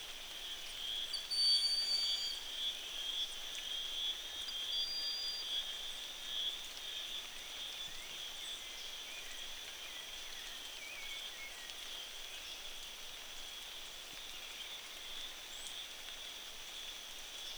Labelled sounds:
Broad-winged Hawk (Buteo platypterus)
- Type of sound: call
- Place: Nanegalito (near Tandayapa), Distrito Metropolitano de Quito, Pichincha, Ecuador
- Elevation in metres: 1900
- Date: 2023-11-16 16:23